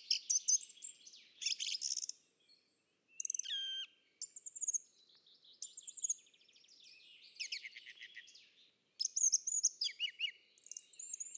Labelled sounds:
Song Thrush (Turdus philomelos)
- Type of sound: song